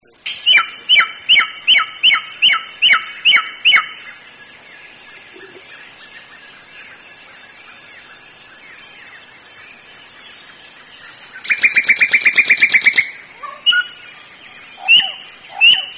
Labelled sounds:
Bare-throated Whistler (Pachycephala nudigula)
- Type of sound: song
- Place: Golo Lusang, Flores, Indonesia
- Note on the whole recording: One of the best songbirds of Indonesia